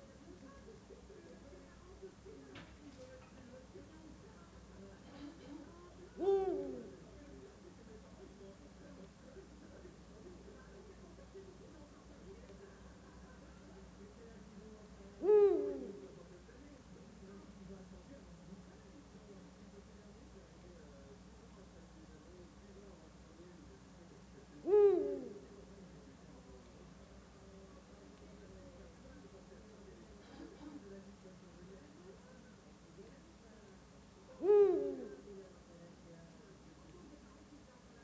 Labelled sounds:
Eurasian Eagle-Owl (Bubo bubo)
- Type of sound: song